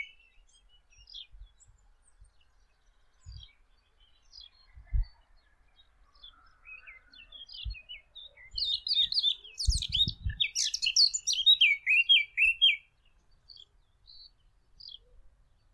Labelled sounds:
Eurasian Blackcap (Sylvia atricapilla)
- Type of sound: song